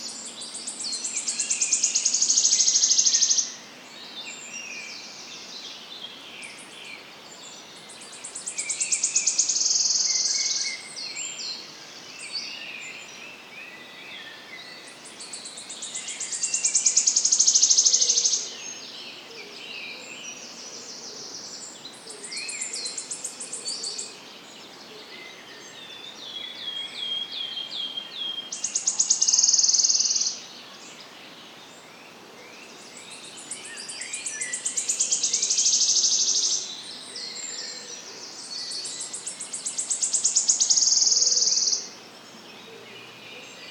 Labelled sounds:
Wood Warbler (Phylloscopus sibilatrix)
- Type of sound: call, song
- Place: Darley Dale, Derbyshire, England, United Kingdom
- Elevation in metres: 170
- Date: 2021-06-03 09:30